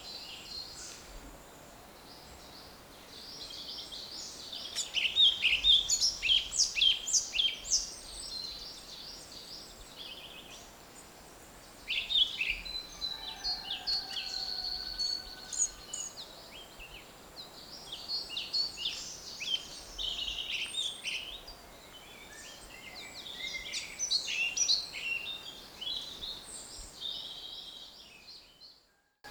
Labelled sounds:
Atlas Pied Flycatcher (Ficedula speculigera)